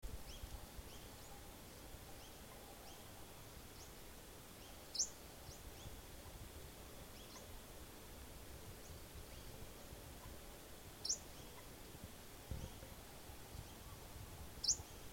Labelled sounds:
Lemon-rumped Warbler (Phylloscopus chloronotus)
- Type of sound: call
- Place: Dehradun, Dehradun, Uttarakhand, India
- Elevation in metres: 600
- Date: 2013-01-14 11:00